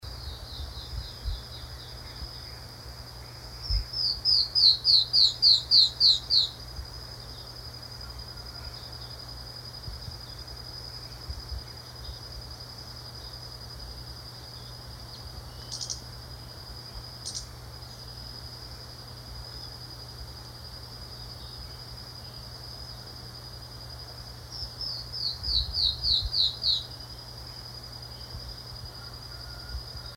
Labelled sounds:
Star-throated Antwren (Rhopias gularis)
- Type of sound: song
- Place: Itatiaia National Park. Rio Maromba trail, Brazil
- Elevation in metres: 1140
- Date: 1998-06-28 07:45